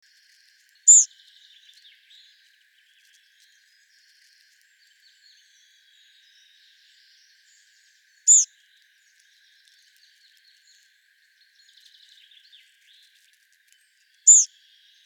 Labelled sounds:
Tree Pipit (Anthus trivialis)
- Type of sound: call
- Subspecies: trivialis
- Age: juvenile
- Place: Forêt de Fontainebleau (near Fontainebleau), Seine-et-Marne, Île-de-France, France
- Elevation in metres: 90
- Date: 2011-06-01 06:30
- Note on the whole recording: An independent juvenile on the ground.This call isn't a juvenile call. This independent juvenile already utters adult call. This call is generally uttered in flight